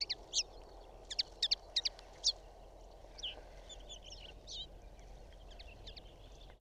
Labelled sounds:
Common Linnet (Linaria cannabina)
- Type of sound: flight call
- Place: Ängsbacka, Umeå Municipality, Västerbottens län, Sweden
- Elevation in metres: 0
- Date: 2019-05-04 07:30